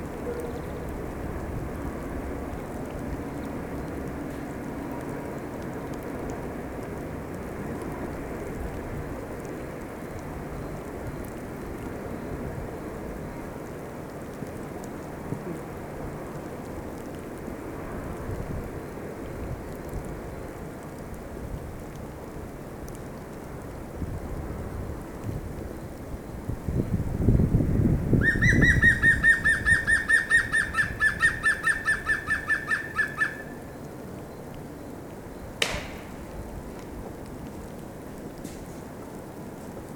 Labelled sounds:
European Green Woodpecker (Picus viridis)
- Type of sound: song